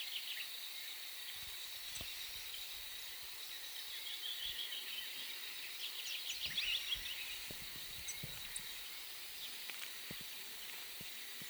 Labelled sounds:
Masked Yellowthroat (Geothlypis aequinoctialis)
- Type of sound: song